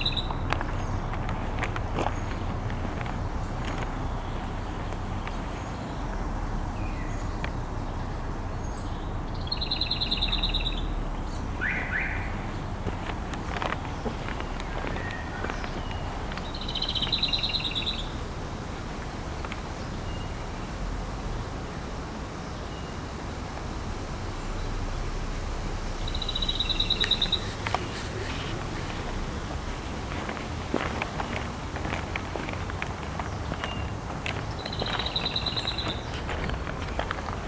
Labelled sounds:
Lesser Whitethroat (Curruca curruca)
- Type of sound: song